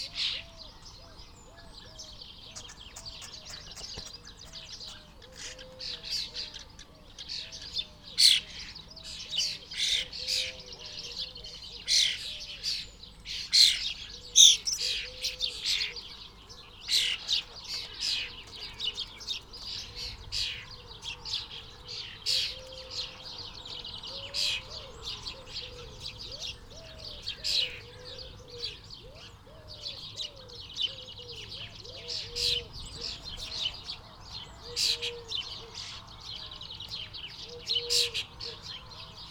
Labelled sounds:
Common Starling (Sturnus vulgaris)